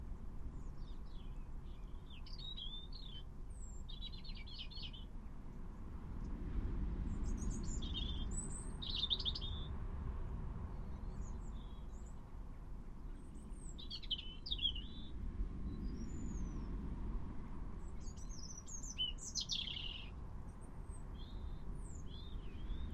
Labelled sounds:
European Robin (Erithacus rubecula)
- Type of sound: song
- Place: Ballymoney, Wexford, County Wexford, Ireland
- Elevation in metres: 40
- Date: 2022-11-29 08:30